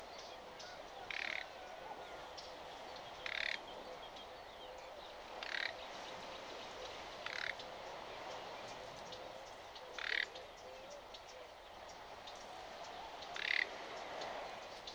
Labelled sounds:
Common Nightingale (Luscinia megarhynchos)
- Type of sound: call
- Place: Messinia (near Peroulia), Peloponnese, Peloponnisos Dytiki Ellada ke Ionio, Greece
- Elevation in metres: 40
- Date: 2019-04-01 07:00